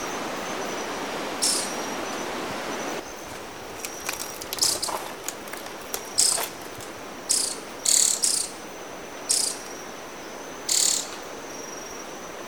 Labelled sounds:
Spotted Antbird (Hylophylax naevioides)
- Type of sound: alarm call